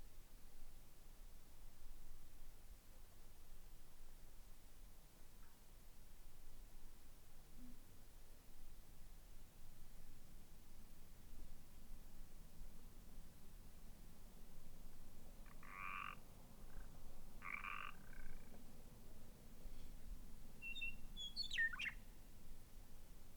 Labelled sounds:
Western Meadowlark (Sturnella neglecta)